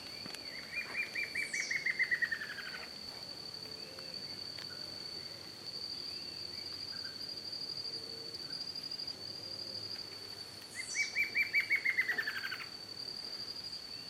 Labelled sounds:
Plain Antvireo (Dysithamnus mentalis)
- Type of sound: song
- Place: Caturaí-Goiás Rio dos peixes, Brazil
- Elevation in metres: 700
- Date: 2023-05-09 8:46